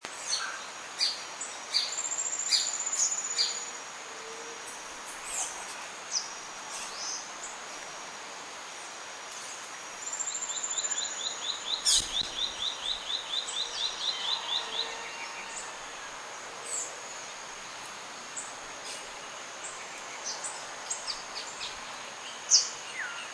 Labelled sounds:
Olivaceous Piculet (Picumnus olivaceus)
- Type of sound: song
- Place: Finca Ecoturística San Javier, vereda Chucuni, Ibagué, Tolima, Colombia
- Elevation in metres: 700
- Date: 2021-07-16 11:30